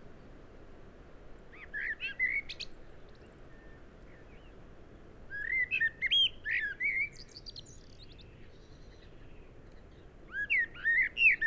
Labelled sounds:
Common Blackbird (Turdus merula)
- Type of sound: song